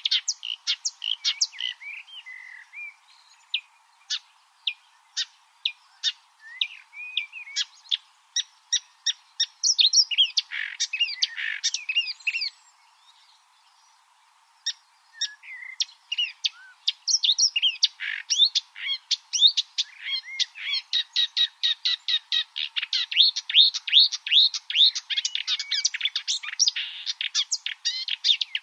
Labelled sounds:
Marsh Warbler (Acrocephalus palustris)
- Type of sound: song